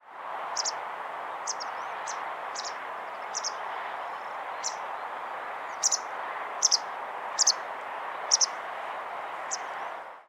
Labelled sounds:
White Wagtail (Motacilla alba)
- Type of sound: call, flight call
- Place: Villeneuve-lès-Maguelone, Hérault, Occitanie, France
- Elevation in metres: 0
- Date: 2021-04-22 08:00